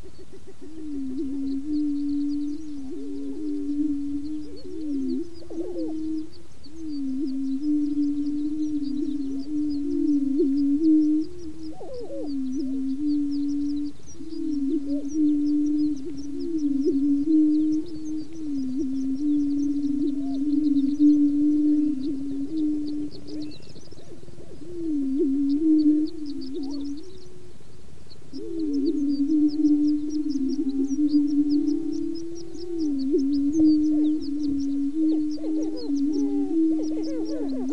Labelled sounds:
Greater Prairie Chicken (Tympanuchus cupido)